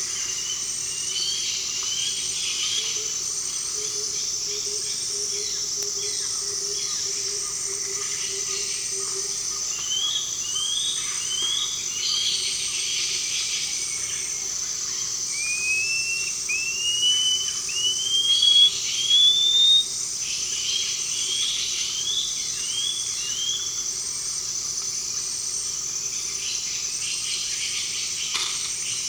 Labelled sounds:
Common Scale-backed Antbird (Willisornis poecilinotus)
- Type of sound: duet